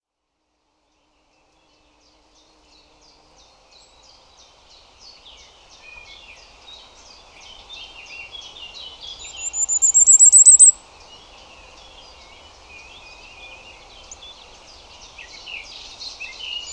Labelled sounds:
Common Firecrest (Regulus ignicapilla)
- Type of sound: song
- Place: Pontoglio, Provincia di Brescia, Lombardia, Italy
- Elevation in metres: 150
- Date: 2021-04-02 11:59